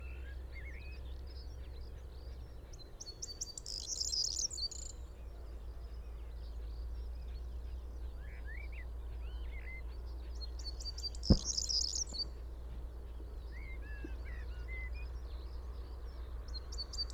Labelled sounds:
Corn Bunting (Emberiza calandra)
- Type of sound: song
- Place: Ryedale District, (near West Lutton), North Yorkshire, England, United Kingdom
- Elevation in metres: 100
- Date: 2021-04-20 07:01